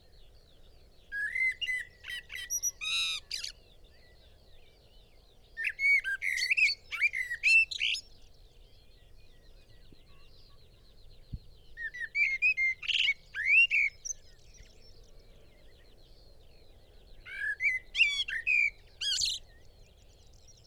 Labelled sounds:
Common Blackbird (Turdus merula)
- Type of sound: song